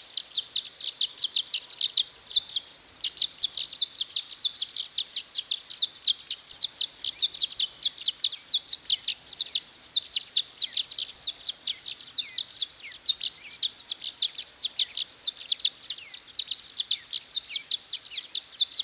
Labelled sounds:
Violet-green Swallow (Tachycineta thalassina)
- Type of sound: song